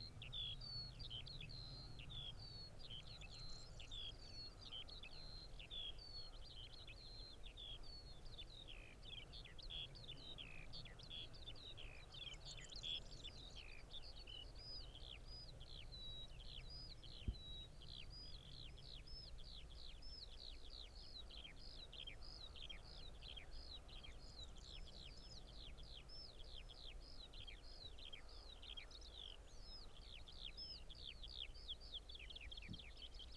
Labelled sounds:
Eurasian Skylark (Alauda arvensis)
- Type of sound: song